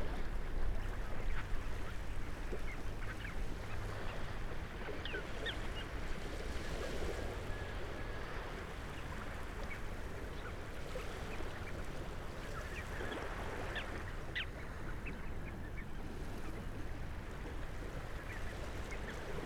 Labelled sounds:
Ruddy Turnstone (Arenaria interpres)
- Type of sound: call